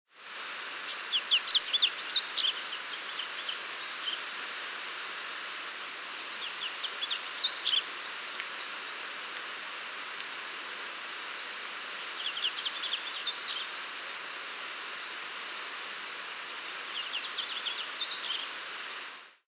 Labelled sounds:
Orange-bellied Leafbird (Chloropsis hardwickii)
- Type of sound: song
- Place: Lower Mandala road, Arrunachal Pradesh, India
- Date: 2018-04-06 06:00
- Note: Quite some river noise